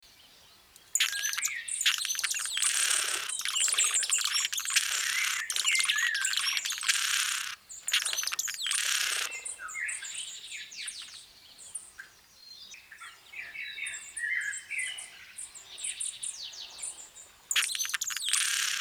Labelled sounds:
Blue-throated Mountaingem (Lampornis clemenciae)
- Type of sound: call, song
- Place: Cerro Lucero, San Luis Potosí, Mexico
- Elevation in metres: 2100
- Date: 2016-06-07 08:00
- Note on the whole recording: complex song from a bird perched about 2m off the ground at the edge of a small garden and near tall pine-oak woodland. Chase calls at the end of the cut as the singer chased away another of the same species